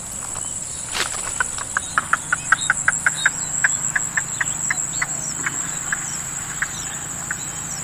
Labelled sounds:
Cinnamon Bittern (Ixobrychus cinnamomeus)
- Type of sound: alarm call, flight call
- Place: Penampang Rice Paddies, Penampang, Sabah, Malaysia
- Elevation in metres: 10
- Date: 2013-08-13 16:00
- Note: Spooked from a paddi berm